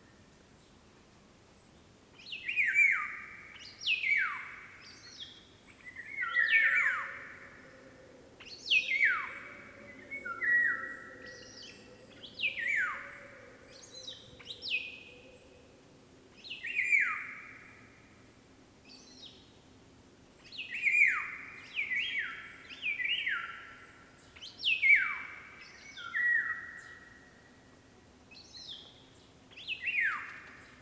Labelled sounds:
Eurasian Golden Oriole (Oriolus oriolus)